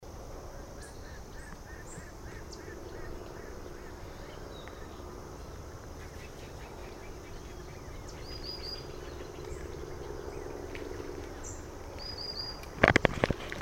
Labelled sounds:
Scrub Euphonia (Euphonia affinis)
- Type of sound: call
- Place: Zamorano Campus, San Antonio de Oriente, Francisco Morazan, Honduras
- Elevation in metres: 800
- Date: 2015-12-23 07:30